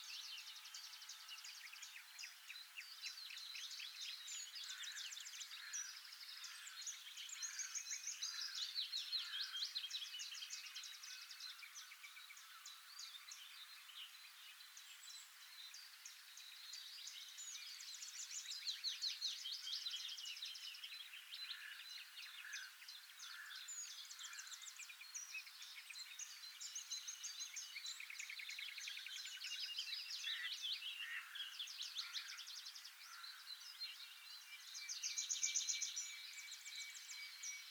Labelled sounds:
Tree Pipit (Anthus trivialis)
- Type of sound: song